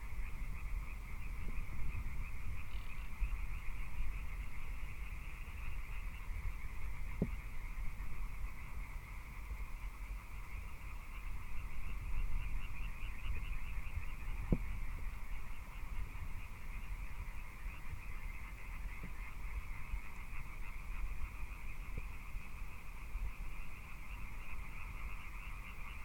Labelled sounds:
Baillon's Crake (Zapornia pusilla)
- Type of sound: song
- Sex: male
- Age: adult
- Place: Arrondissement d'Abbeville (near Ponthoile), Somme, Hauts-de-France, France
- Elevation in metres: 0
- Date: 2021-05-08 23:05